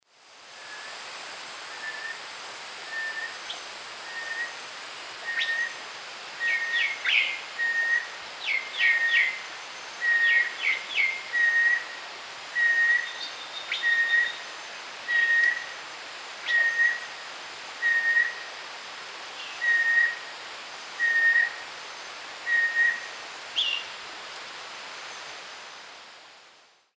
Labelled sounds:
Dwarf Koel (Microdynamis parva)
- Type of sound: call
- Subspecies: grisescens
- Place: Upper Nena River, West Sepik Province, Papua New Guinea
- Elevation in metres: 1050
- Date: 2010-02-15 17:15